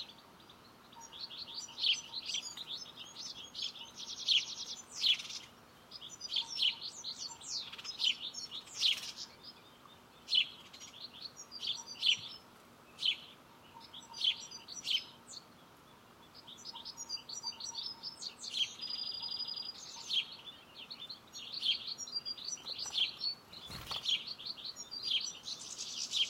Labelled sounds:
House Sparrow (Passer domesticus)